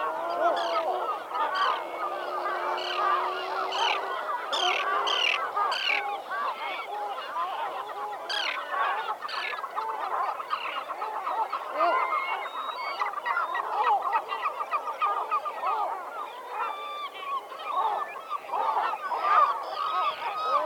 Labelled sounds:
Vega Gull (Larus vegae)
- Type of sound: call